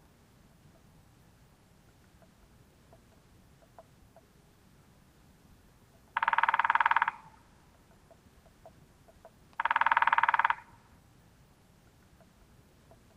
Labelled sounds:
Lesser Spotted Woodpecker (Dryobates minor)
- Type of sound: drumming